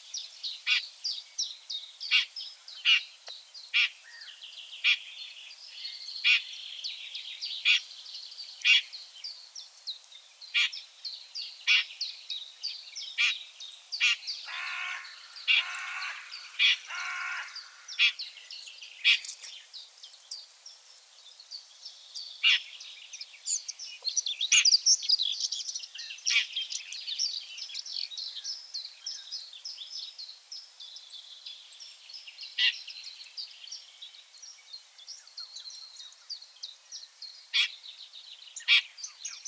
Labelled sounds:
Marsh Warbler (Acrocephalus palustris)